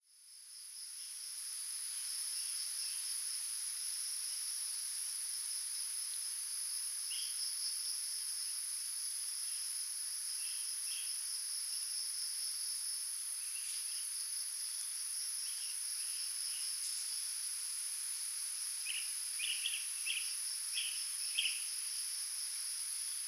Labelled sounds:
Blue-tailed Bee-eater (Merops philippinus)
- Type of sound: flight call
- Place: Ang Mo Kio Town West Park, Singapore
- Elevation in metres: 50
- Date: 2021-11-04 18:00